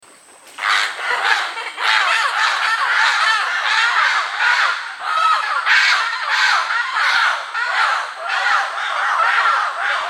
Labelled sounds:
Red-throated Caracara (Ibycter americanus)
- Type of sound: call
- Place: Cerro Pirre (lower), Panama
- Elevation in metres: 90
- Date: 2016-12-11